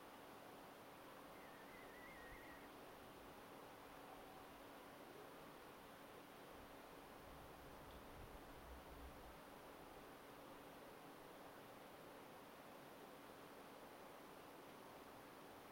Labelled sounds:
Western Barn Owl (Tyto alba)
- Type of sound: nocturnal flight call
- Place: Dunkerque, Nord, Hauts-de-France, France
- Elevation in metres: 10
- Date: 2020-05-06 23:09